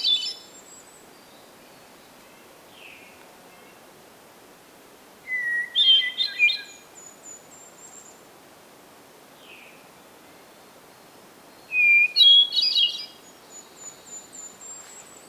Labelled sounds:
Hermit Thrush (Catharus guttatus)
- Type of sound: song